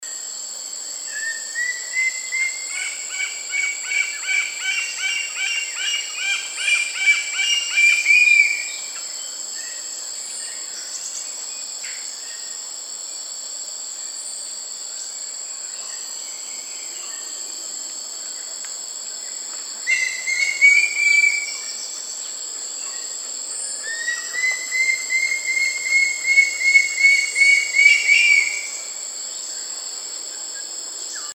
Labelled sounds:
Changeable Hawk-Eagle (Nisaetus cirrhatus)
- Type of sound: call
- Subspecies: vanheurni
- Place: Teupah Selatan, Kabupaten Simeulue, Aceh, Indonesia
- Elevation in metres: 60
- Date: 2019-08-31 09:32
- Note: Perched immature with white (slightly creamy) underparts and head with dark eye patch